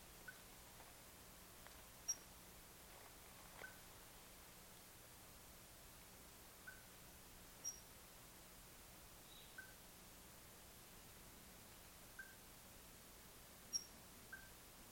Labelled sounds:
Bluish Flowerpiercer (Diglossa caerulescens)
- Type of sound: call